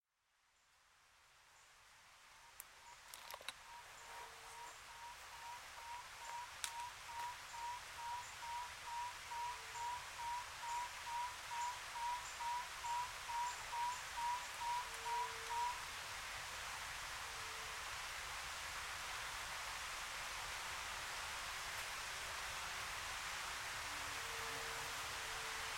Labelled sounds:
Spotted Bamboowren (Psilorhamphus guttatus)
- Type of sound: song
- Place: Urussanga, Santa Catarina, Brazil
- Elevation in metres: 140
- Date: 2016-05-14 08:00